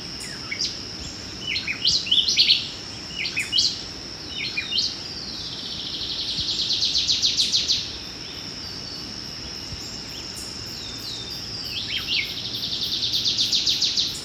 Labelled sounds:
Bay Wren (Cantorchilus nigricapillus)
- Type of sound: song